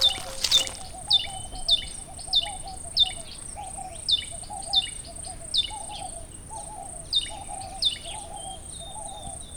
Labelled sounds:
Singing Cisticola (Cisticola cantans)
- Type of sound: song
- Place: Aloum (near Akare), Doufelgou, Kara Region, Togo
- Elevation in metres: 160
- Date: 2023-11-17 16:00